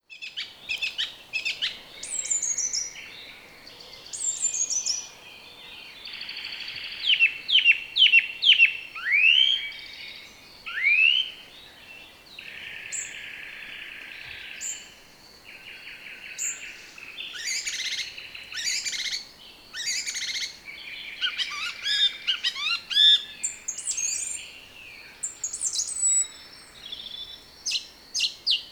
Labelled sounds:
Song Thrush (Turdus philomelos)
- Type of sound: song
- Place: Lisle-sur-Tarn, Tarn, Occitanie, France
- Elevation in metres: 260
- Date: 2017-05-03 20:50